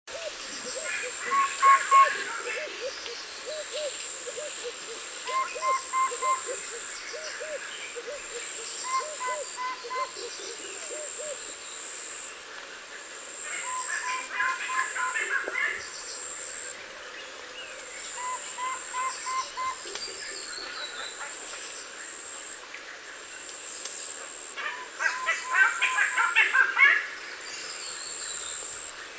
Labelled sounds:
White-spotted Flufftail (Sarothrura pulchra)
- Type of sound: song
- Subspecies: pulchra
- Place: feeder road to Sushen Forest, Ghana
- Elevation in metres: 135
- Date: 2016-01-15 09:12